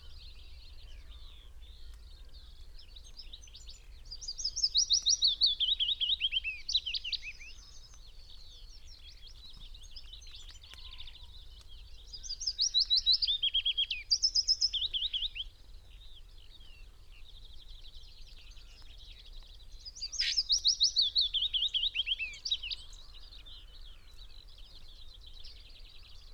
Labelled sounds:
Willow Warbler (Phylloscopus trochilus)
- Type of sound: song